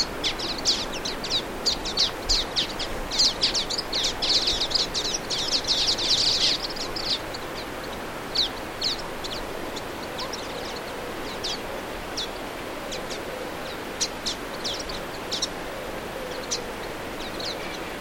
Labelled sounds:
Common Waxbill (Estrilda astrild)